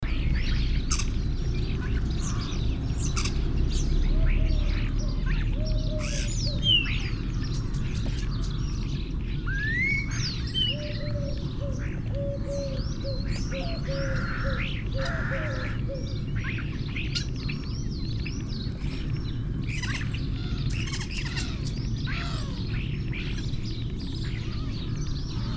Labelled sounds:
Common Starling (Sturnus vulgaris)
- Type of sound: call, flight call
- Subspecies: vulgaris
- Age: adult
- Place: Ryedale District (near Helperthorpe), North Yorkshire, England, United Kingdom
- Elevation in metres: 80
- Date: 2021-01-03 08:55
- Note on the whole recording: Starling calls ... SASS facing skywards to Zoom H5 ... taken from extended recording ... background noise ... central heating